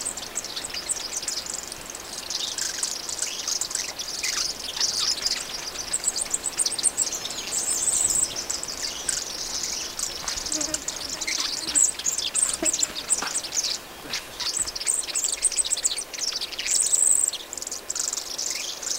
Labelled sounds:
Sakalava Weaver (Ploceus sakalava)